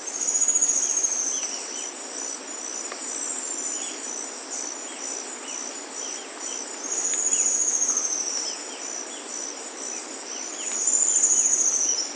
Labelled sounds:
Rufous-backed Stipplethroat (Epinecrophylla haematonota)
- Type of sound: song